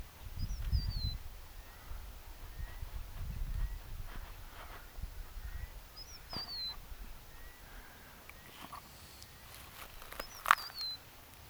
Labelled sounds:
Rufous-naped Lark (Mirafra africana)
- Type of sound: call